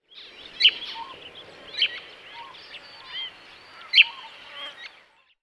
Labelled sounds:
Masked Woodswallow (Artamus personatus)
- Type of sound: call
- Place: Bowra Station, near Cunnamulla, Queensland, Australia
- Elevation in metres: 200
- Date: 2015-10-15 09:30